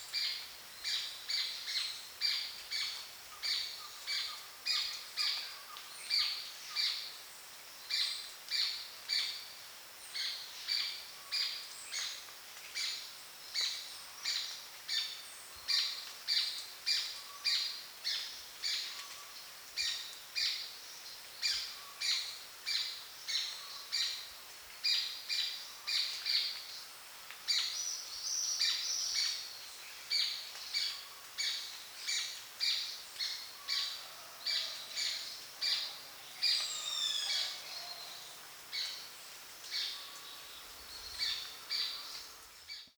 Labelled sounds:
Blue Manakin (Chiroxiphia caudata)
- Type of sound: alarm call
- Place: Ubatuba, SP. Sertão das Cotias, Brazil
- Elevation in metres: 25
- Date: 2020-08-17 11:59